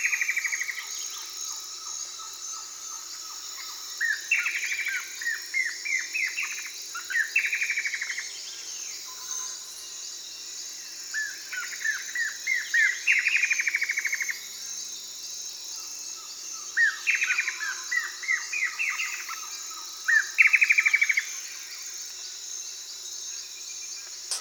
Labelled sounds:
Blackish Antbird (Cercomacroides nigrescens)
- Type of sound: duet